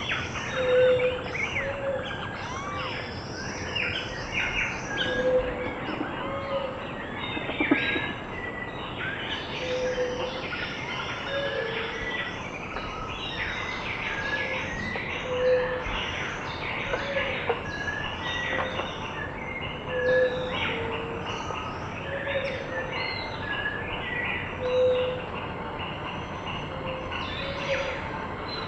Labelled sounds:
Grey-fronted Dove (Leptotila rufaxilla)
- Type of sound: song